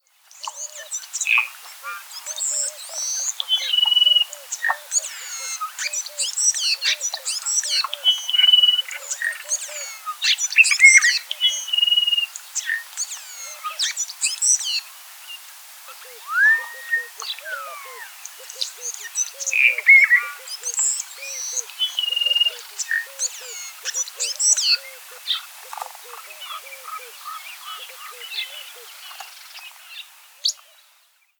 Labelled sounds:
Green-winged Pytilia (Pytilia melba)
- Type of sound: call
- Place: Klerksdorp, Southern DC, North West, South Africa
- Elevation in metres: 1300
- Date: 2019-05-10 09:30
- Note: Bird making its most amazing call. In thick brush next to small river